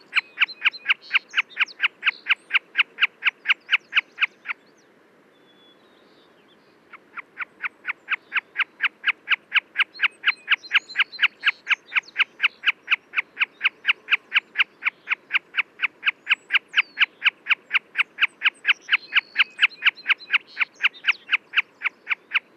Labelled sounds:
Wilson's Snipe (Gallinago delicata)
- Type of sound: call